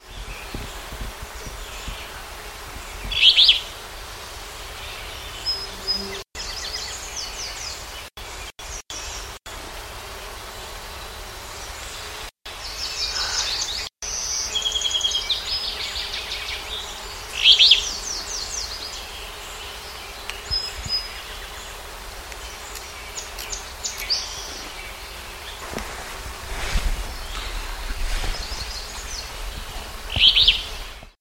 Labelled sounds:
Alder Flycatcher (Empidonax alnorum)
- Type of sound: song
- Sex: male
- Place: Wilkin's Regional Park, Prince George, British Columbia, Canada
- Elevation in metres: 588
- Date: 2013-06-25 14:00